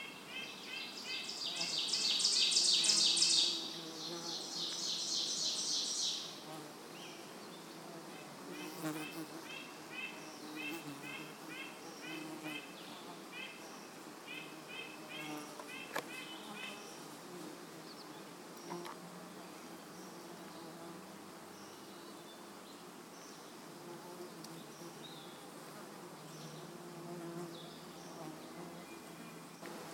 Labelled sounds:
Ovenbird (Seiurus aurocapilla)